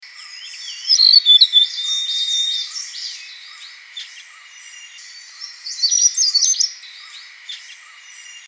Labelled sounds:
Himalayan Shortwing (Brachypteryx cruralis)
- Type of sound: song
- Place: Doi Inthanon National Park, Mr Daeng, Thailand
- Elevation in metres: 1300
- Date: 2012-03-25